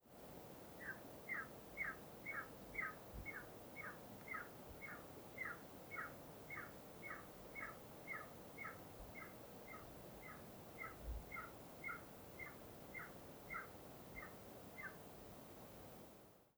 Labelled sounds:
Golden Eagle (Aquila chrysaetos)
- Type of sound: song
- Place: Krokträsket, Juktådalen, Sorsele, Sweden
- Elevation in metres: 500
- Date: 2019-04-12 06:00